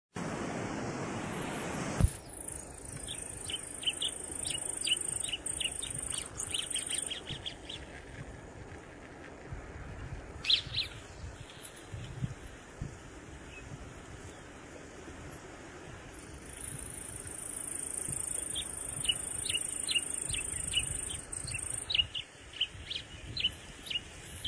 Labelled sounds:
White-lined Tanager (Tachyphonus rufus)
- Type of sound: song
- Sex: male
- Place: Isla Apipé Grande, Corrientes, Argentina, -27.29, -56.56
- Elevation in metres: 60
- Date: 1999-10-12 11:30
- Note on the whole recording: Songs of a perched male. In the same tree sounds of a Gilded Hummingbird (Hylocharis chrysura)